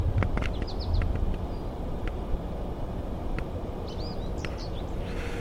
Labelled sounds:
American Goldfinch (Spinus tristis)
- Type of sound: flight call, song
- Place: Ile Sainte-Hélène, Canada
- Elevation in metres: 10
- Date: 2015-03-25 10:00